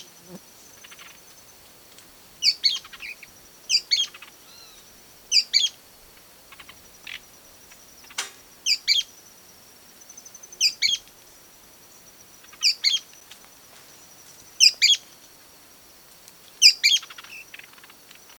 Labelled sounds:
Sooty-fronted Spinetail (Synallaxis frontalis)
- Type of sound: call